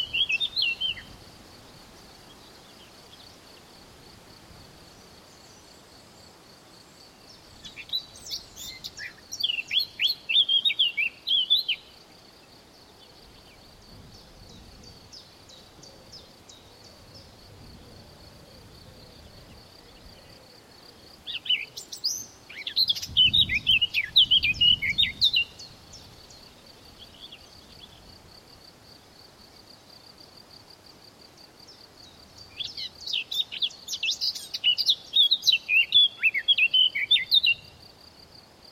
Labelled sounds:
Eurasian Blackcap (Sylvia atricapilla)
- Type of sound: song